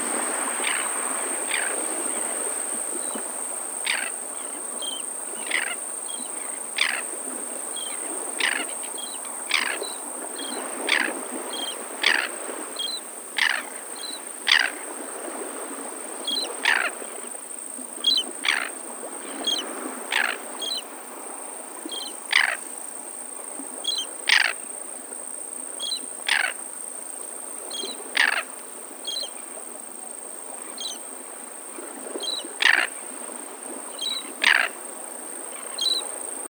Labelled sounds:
Greater Crested Tern (Thalasseus bergii)
- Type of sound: flight call